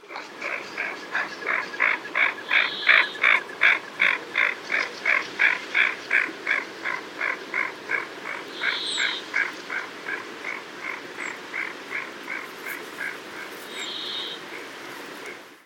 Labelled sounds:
Common Goldeneye (Bucephala clangula)
- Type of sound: call, flight call
- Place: Lierne, Trøndelag, Norway
- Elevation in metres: 340
- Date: 2020-06-09 15:55